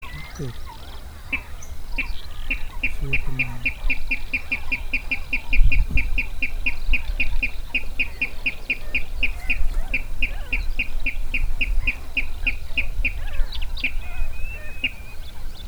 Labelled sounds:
Water Rail (Rallus aquaticus)
- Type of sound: call, song
- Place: Apanasenkovskiy rayon, Stavropolskiy kray, Russian Federation
- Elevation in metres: 10
- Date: 2017-04-14 05:30